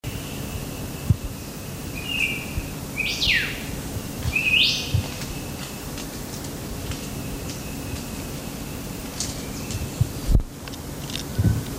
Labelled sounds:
Black-faced Monarch (Monarcha melanopsis)
- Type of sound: song
- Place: Lamington National Park (near O'reilly), Queensland, Australia
- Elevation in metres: 900
- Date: 1989-10-10 10:00